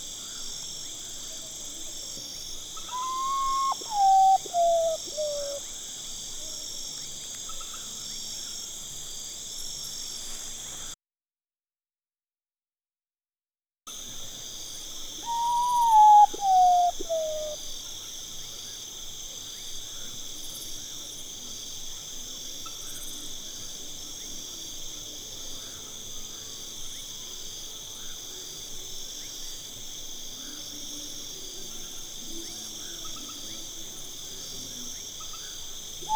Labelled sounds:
Common Potoo (Nyctibius griseus)
- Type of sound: song